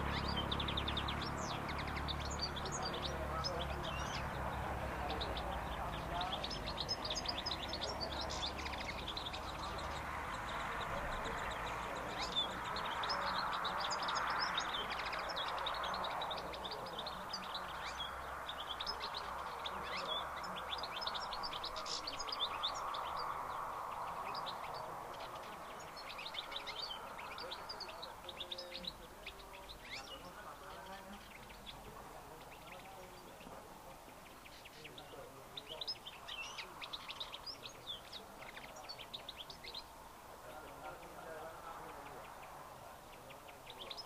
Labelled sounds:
European Goldfinch (Carduelis carduelis)